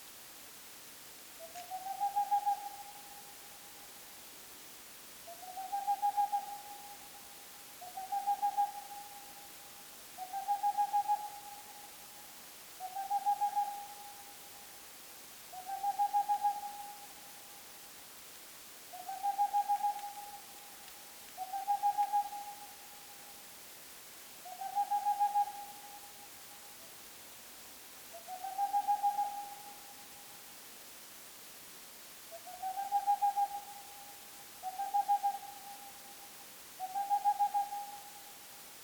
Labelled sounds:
Boreal Owl (Aegolius funereus)